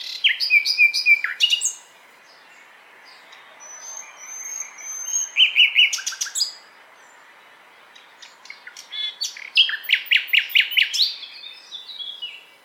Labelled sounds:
Common Nightingale (Luscinia megarhynchos)
- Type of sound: song